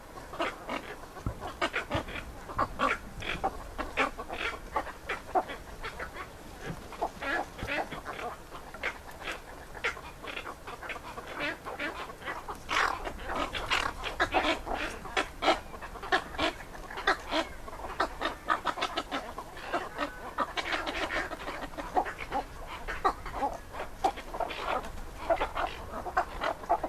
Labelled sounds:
Western Cattle Egret (Bubulcus ibis)
- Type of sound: call
- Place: La Puebla del Río, Sevilla, Andalucía, Spain
- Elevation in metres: 10
- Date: 2016-02-07 19:00